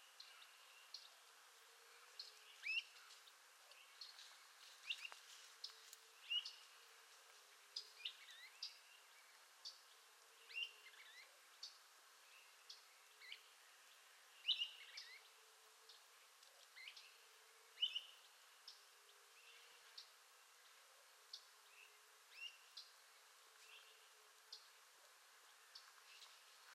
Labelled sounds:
Nutting's Flycatcher (Myiarchus nuttingi)
- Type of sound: dawn song